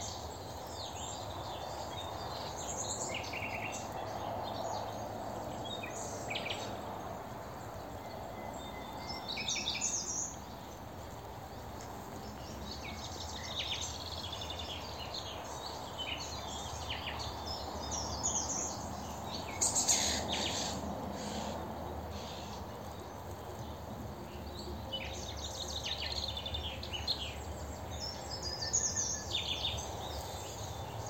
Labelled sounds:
Short-toed Treecreeper (Certhia brachydactyla)
- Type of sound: song